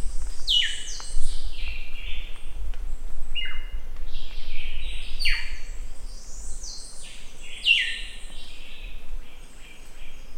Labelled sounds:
Pearly-eyed Thrasher (Margarops fuscatus)
- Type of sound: song